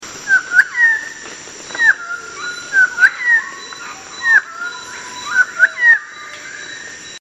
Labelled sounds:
Helmeted Friarbird (Philemon buceroides)
- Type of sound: call
- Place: Nimbokrang, Papua, New Guinea, Indonesia
- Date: 2009-07-12